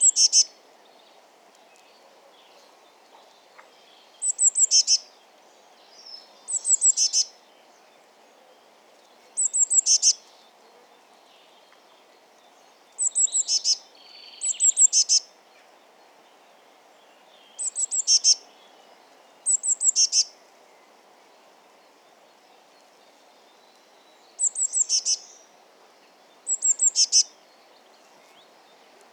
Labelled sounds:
Eurasian Blue Tit (Cyanistes caeruleus)
- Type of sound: call